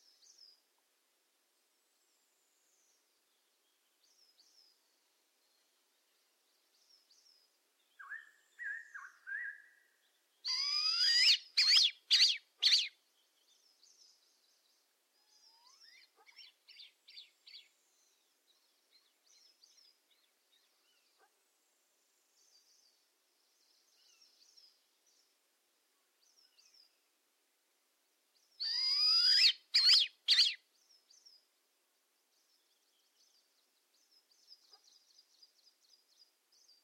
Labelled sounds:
Blood Pheasant (Ithaginis cruentus)
- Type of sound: song